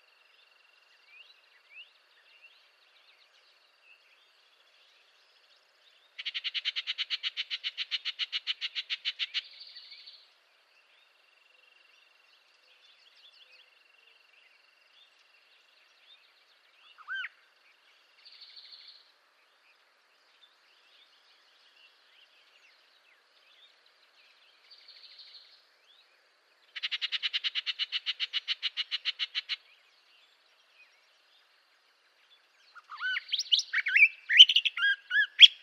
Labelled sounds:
Curve-billed Thrasher (Toxostoma curvirostre)